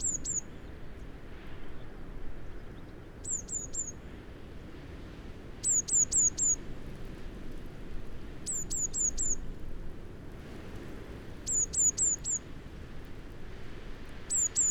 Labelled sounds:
Eurasian Blue Tit (Cyanistes caeruleus)
- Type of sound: call